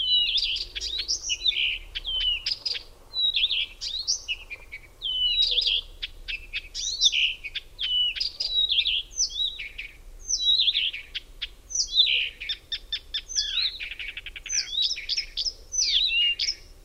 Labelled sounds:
Blyth's Reed Warbler (Acrocephalus dumetorum)